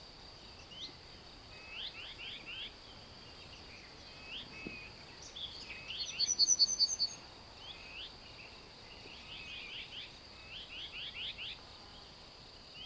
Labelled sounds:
Common Whitethroat (Curruca communis)